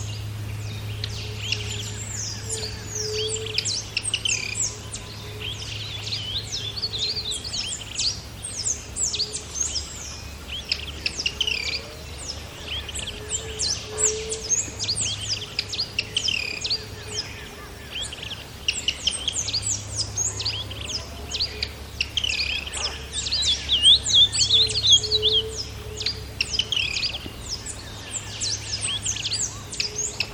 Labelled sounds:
Pearly-vented Tody-Tyrant (Hemitriccus margaritaceiventer)
- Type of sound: song